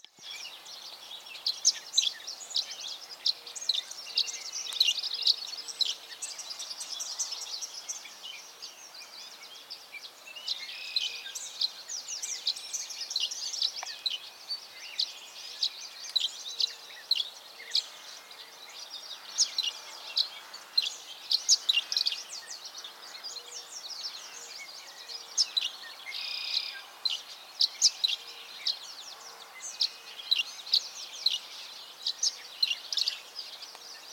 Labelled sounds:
Tree Swallow (Tachycineta bicolor)
- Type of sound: call
- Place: Boulder, Boulder County, Colorado, United States
- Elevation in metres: 1600
- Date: 2018-07-01 05:16
- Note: Song or call? Hard to say. Anyhow, a bird singing from a branch (a night roost?) before flying off